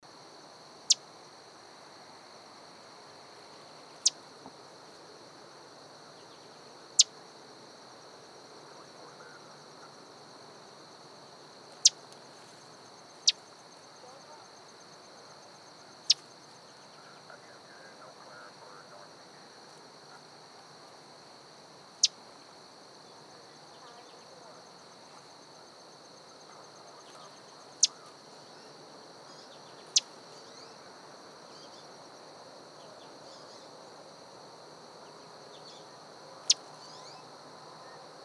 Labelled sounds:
Sedge Wren (Cistothorus stellaris)
- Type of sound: call
- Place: Prairie Green, Kane County, Illinois, United States
- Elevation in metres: 220
- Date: 2016-10-04 07:04